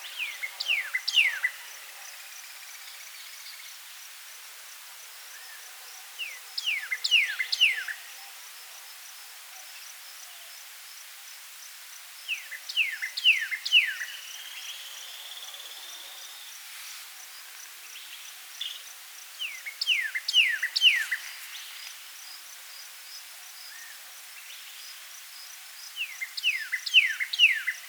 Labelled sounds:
Pyrrhuloxia (Cardinalis sinuatus)
- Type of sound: song